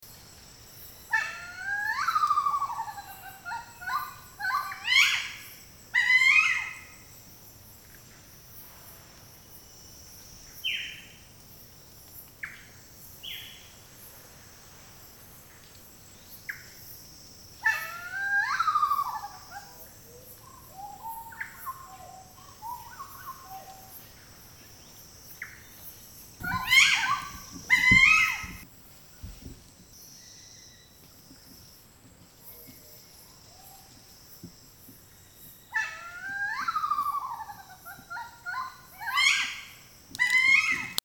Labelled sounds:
Dusky Megapode (Megapodius freycinet)
- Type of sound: song
- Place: Pulau Kri, Raja Ampat Islands, West Papua, Indonesia
- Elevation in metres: 2
- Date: 2009-11-30 06:00